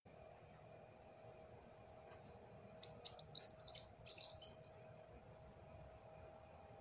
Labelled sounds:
Eurasian Wren (Troglodytes troglodytes)
- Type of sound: song
- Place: Osijek, Općina Osijek, Osječko-baranjska županija, Croatia
- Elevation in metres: 90
- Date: 2021-12-14 16:00
- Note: bird came very close a few meters away responding shortly to a playback; same bird as XC691506